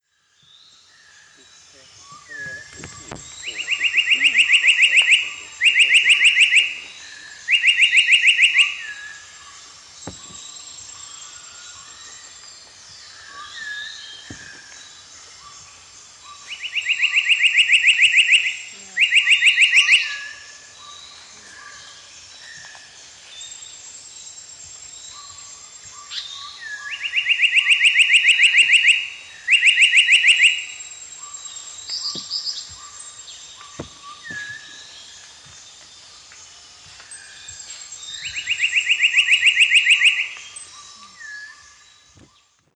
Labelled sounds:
Blyth's Paradise Flycatcher (Terpsiphone affinis)
- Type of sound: song
- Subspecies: affinis
- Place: Johor, Panti Forest Reserve, Malaysia
- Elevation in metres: 30
- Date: 2019-06-30 08:00